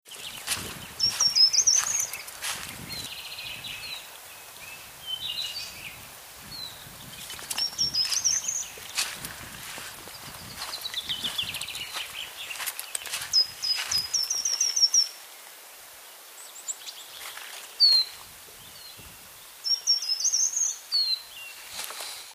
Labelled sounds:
Short-toed Treecreeper (Certhia brachydactyla)
- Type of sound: call, song
- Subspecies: harterti
- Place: Uludag, Turkey
- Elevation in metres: 1900
- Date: 2007-05-05 16:00